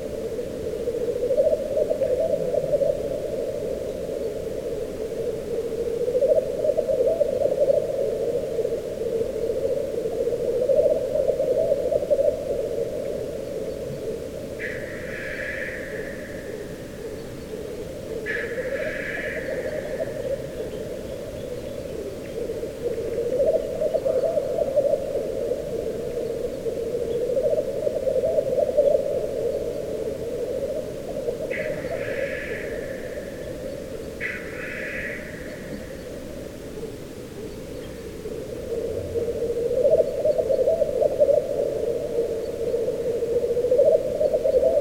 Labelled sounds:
Black Grouse (Lyrurus tetrix)
- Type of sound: song